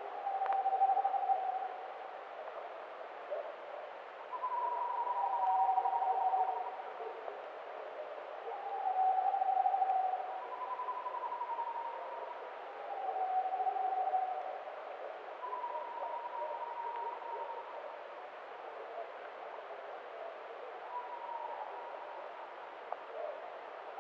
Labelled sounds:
Tawny Owl (Strix aluco)
- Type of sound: call